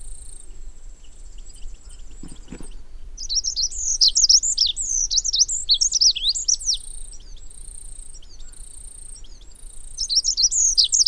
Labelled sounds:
Olive-backed Pipit (Anthus hodgsoni)
- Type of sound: song